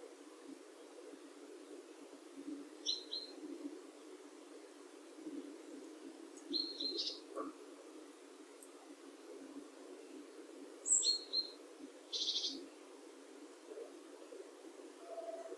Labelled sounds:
Great Tit (Parus major)
- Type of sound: call